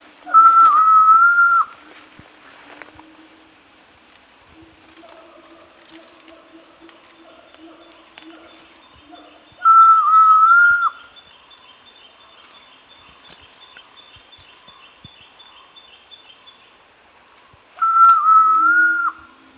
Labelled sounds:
Sumatran Ground Cuckoo (Carpococcyx viridis)
- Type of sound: song
- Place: Way Titias, Bukit Barisan Selatan NP, Lampung, Sumatra, Indonesia
- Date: 2009-09-05